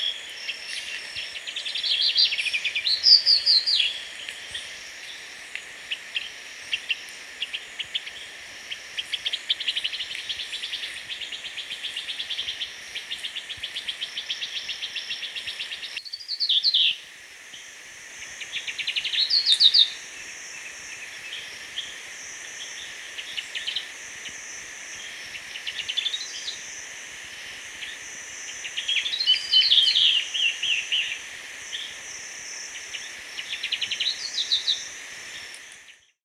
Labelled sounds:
Two-banded Warbler (Myiothlypis bivittata)